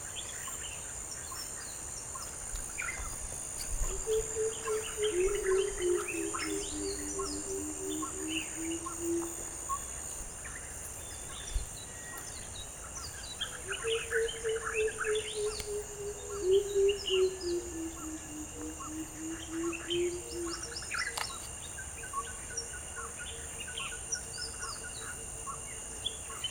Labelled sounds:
Black-throated Coucal (Centropus leucogaster)
- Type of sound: song
- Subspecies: leucogaster
- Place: Atewa Forest, Ghana
- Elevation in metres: 550
- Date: 2021-10-29 09:00